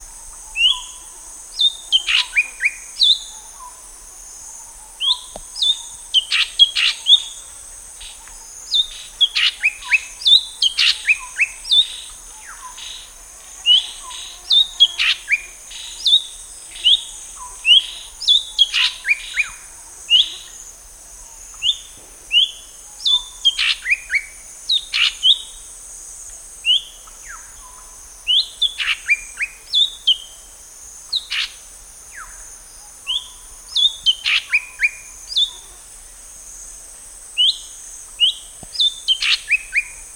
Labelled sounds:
Golden-fronted Leafbird (Chloropsis aurifrons)
- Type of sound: song
- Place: Huai Kha Khaeng Wildlife Sanctuary, Nakhon Sawan, Thailand
- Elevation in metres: 220
- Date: 2020-09-17 09:30